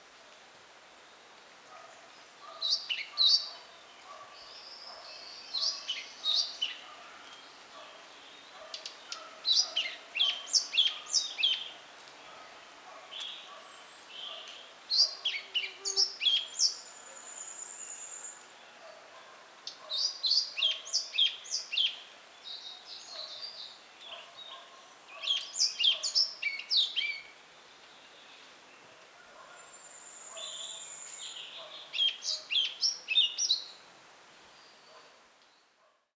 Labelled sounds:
Atlas Pied Flycatcher (Ficedula speculigera)
- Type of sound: song